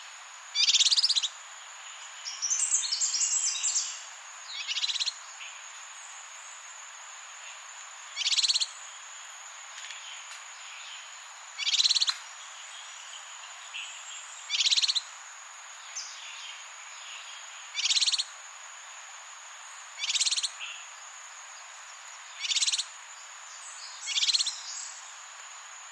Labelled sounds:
Malagasy White-eye (Zosterops maderaspatanus)
- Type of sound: call
- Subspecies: comorensis
- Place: Ouallah 1, Nioumachoua, Mohéli, Comoros
- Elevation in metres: 40
- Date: 2017-10-12 15:00